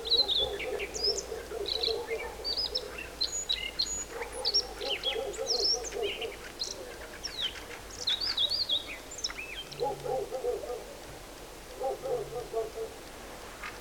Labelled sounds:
Siberian Rubythroat (Calliope calliope)
- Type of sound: song